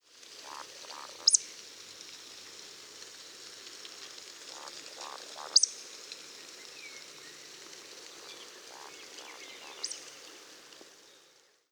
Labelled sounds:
Eurasian Woodcock (Scolopax rusticola)
- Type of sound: song
- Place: Tyresta, Tyresö, Södermanland, Sweden
- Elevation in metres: 70
- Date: 2020-06-21 22:21
- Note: Recorded: General observations: Open rock-faced area with sparse birch and pine vegetation. Woodcock flies in wide circles around the area while singing . Other distinguishable species: Sound classification and rendering: Svensson, Mullarney and Zetterström, 2009, Collins Bird Guide, Second Edition, HarperCollinsPublishers Recording equipment: Dodotronic Hi-sound Stereo AOL Parabolic Microphone, Olympus LS-P4 Recorder